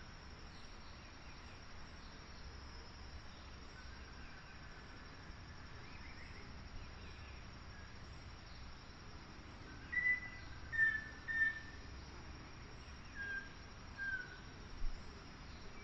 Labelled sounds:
Black-faced Antthrush (Formicarius analis)
- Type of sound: call